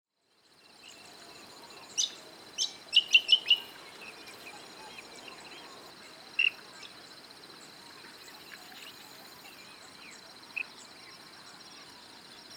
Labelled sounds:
Brown Honeyeater (Lichmera indistincta)
- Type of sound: song
- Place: Karumba, Carpentaria Shire, Queensland, Australia
- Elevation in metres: 0
- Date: 2022-02-03 07:00